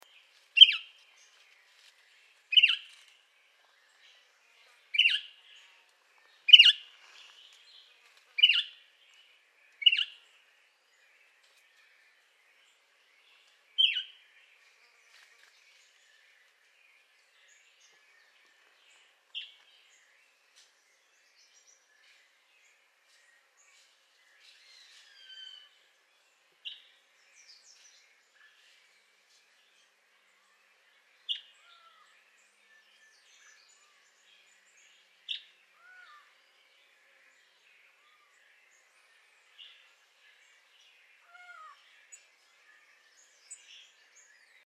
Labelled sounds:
Grey Silky-flycatcher (Ptiliogonys cinereus)
- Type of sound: call
- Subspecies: otofuscus
- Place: Reserva Ecológica Sierra de San Juan--La Noria, Nayarit, Mexico
- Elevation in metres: 1200
- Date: 2019-04-24 10:28